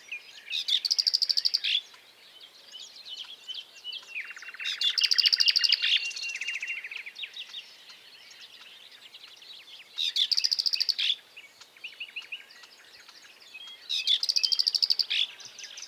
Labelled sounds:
Common Whitethroat (Curruca communis)